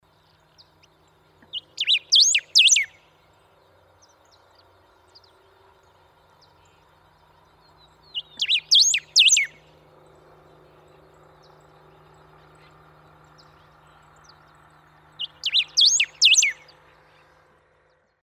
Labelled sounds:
Golden-billed Saltator (Saltator aurantiirostris)
- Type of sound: song
- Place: Barra do Quaraí, Brazil
- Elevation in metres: 50
- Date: 2004-08-27 08:34
- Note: Fazenda Santo ångelo. Espinilho parkland